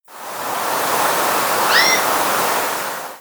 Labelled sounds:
Fieldfare (Turdus pilaris)
- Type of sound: flight call
- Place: Arnhem, Arnhem, Gelderland, Netherlands
- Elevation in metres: 10
- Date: 2016-11-23 16:32